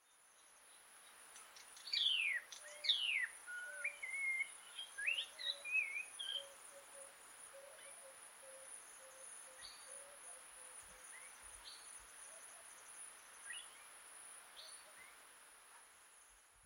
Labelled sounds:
Oriole Warbler (Hypergerus atriceps)
- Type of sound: song
- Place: Diembéring (dunes), Oussouye, Casamance, Senegal
- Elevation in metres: 5
- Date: 2016-10-14 18:00
- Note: Seen shortly before and after, assumed to be this species